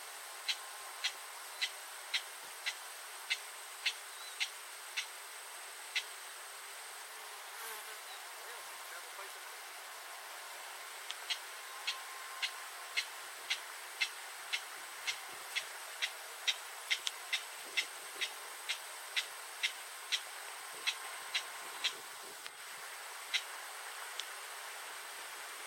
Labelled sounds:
Ridgway's Rail (Rallus obsoletus)
- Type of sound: call